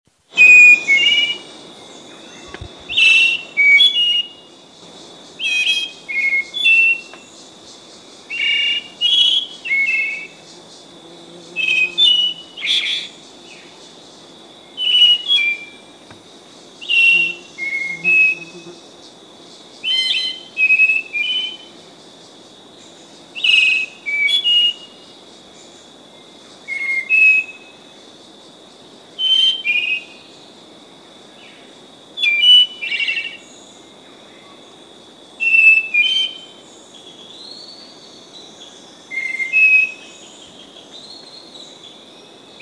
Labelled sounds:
Speckled Nightingale-Thrush (Catharus maculatus)
- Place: PNN Picachos, río Pato cuenca alta, Colombia
- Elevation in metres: 1300
- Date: 1997-11-01